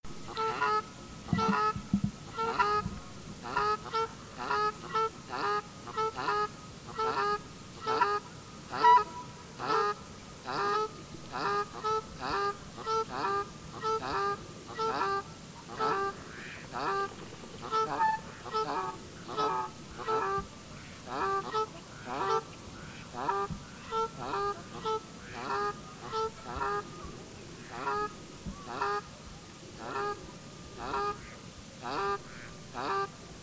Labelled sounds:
South African Shelduck (Tadorna cana)
- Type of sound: call
- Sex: female, male
- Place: Grahamstown (near Alicedale), Western District, Eastern Cape, South Africa
- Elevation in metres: 340
- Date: 2016-05-01 04:30
- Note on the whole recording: A pair seen calling from a large settling pond in late autumn